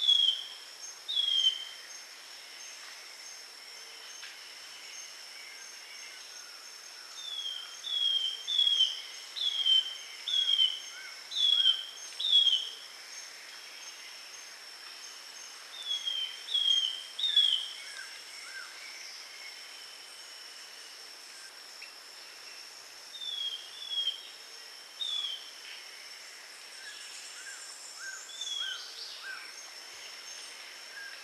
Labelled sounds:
Alagoas Antwren (Myrmotherula snowi)